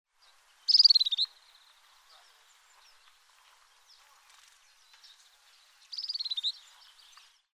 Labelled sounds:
Azure Tit (Cyanistes cyanus)
- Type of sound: song
- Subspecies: cyanus
- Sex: male
- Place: Volyns'ka oblast, Ukraine
- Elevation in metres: 170
- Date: 2019-04-27 06:00